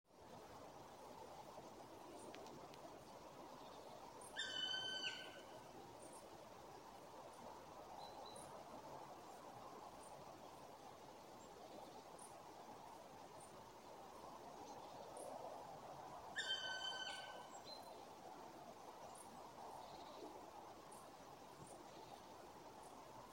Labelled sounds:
Black Woodpecker (Dryocopus martius)
- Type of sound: call
- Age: adult
- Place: Kupina, Općina Oprisavci, Brodsko-posavska županija, Croatia
- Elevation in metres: 90
- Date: 2020-09-19 17:30